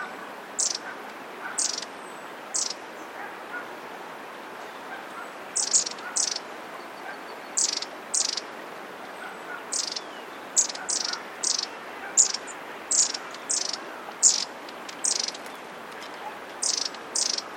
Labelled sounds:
Long-tailed Tit (Aegithalos caudatus)